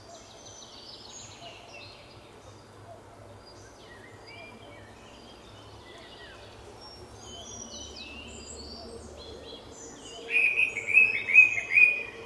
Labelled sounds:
Song Thrush (Turdus philomelos)
- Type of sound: song